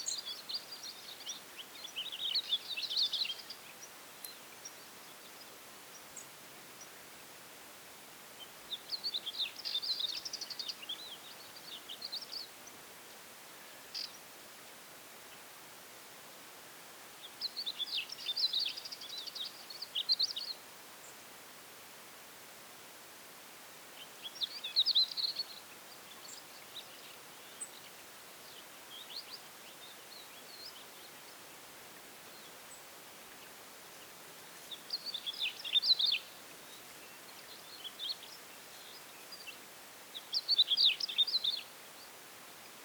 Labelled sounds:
Thekla's Lark (Galerida theklae)